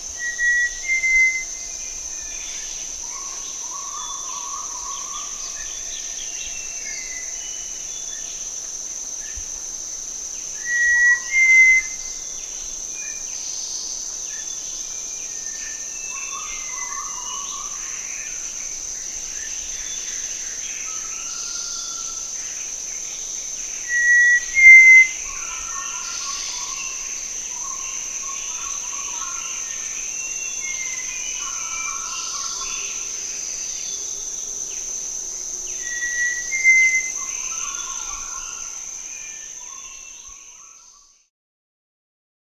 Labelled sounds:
Bornean Wren-Babbler (Ptilocichla leucogrammica)
- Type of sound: call